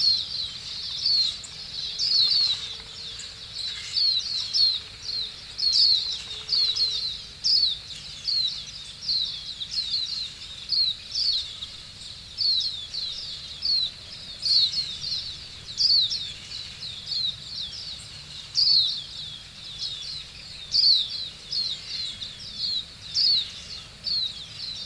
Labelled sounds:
Chestnut-flanked White-eye (Zosterops erythropleurus)